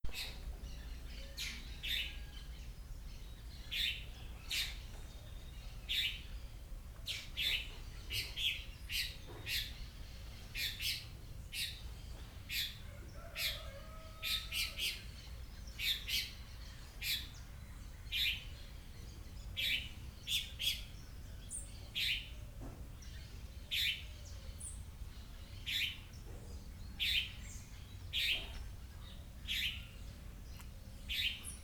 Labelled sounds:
Grey-breasted Martin (Progne chalybea)
- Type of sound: alarm call
- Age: adult
- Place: Reserva do Setor Sítio de Recreio Caraíbas-Goiânia, Goiás, Brazil
- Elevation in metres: 750
- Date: 2022-12-15 9:00
- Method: in the hand